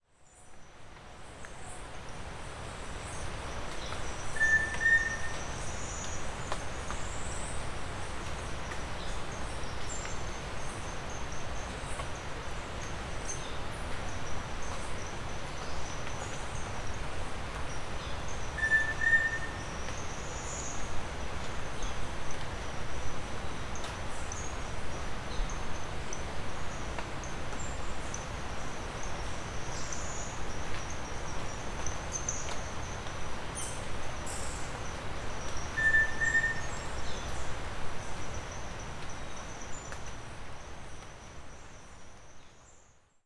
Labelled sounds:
Yellow-breasted Antpitta (Grallaria flavotincta)
- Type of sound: song
- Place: Reserva Natural río Ñambí, Vereda el Barro, Altaquer, Barbacoas, Nariño., Colombia
- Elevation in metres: 1100
- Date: 2014-02-06 09:38